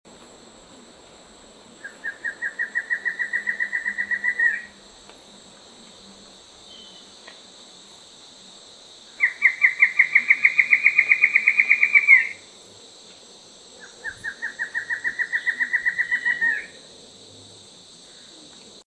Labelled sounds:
Black-hooded Antshrike (Thamnophilus bridgesi)
- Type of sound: call
- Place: Carara NP, Puntarenas Prov., Costa Rica
- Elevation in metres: 10
- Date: 2002-07-22
- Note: two birds calling to each other